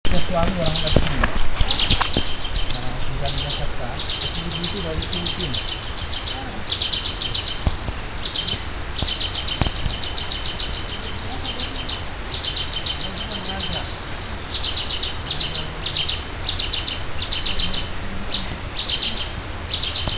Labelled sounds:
Russet-capped Tesia (Tesia everetti)
- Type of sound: alarm call
- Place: Wae Rebo, Indonesia
- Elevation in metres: 800
- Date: 2012-06-29